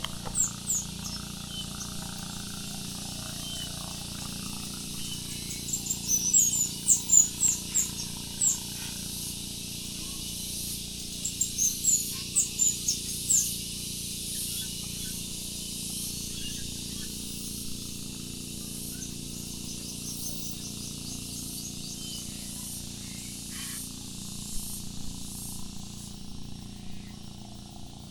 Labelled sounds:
Purple-throated Sunbird (Leptocoma sperata)
- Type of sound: song
- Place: Dinigat Island, Philippines
- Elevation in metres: 5
- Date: 2018-05-25 07:30